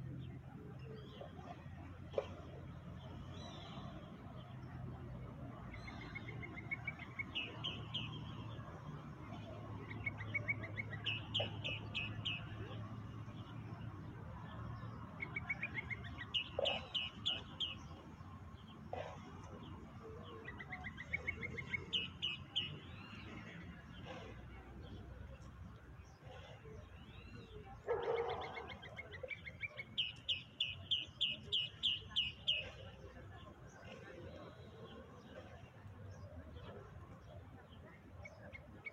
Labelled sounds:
White-banded Mockingbird (Mimus triurus)
- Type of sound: song